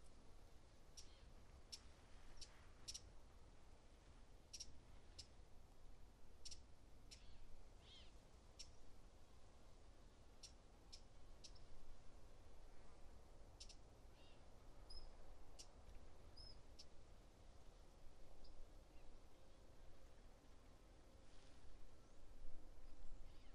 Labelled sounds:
Bronze-tailed Comet (Polyonymus caroli)
- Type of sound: call